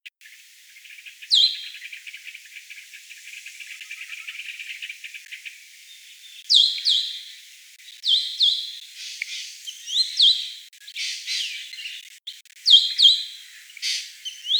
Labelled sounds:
Hair-crested Drongo (Dicrurus hottentottus)
- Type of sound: alarm call, call
- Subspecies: jentincki
- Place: Bali, Kabupaten Buleleng, Bali, Indonesia
- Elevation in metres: 10
- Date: 2019-08-24 08:00
- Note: Birds were seen agitated first, before attacking on what seemed to be an unidentified accipiter. Habitat: moonsoon forest. Amplified, high pass filter